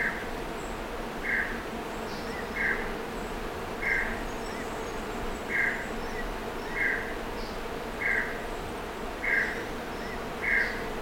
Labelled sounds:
Tawny-breasted Tinamou (Nothocercus julius)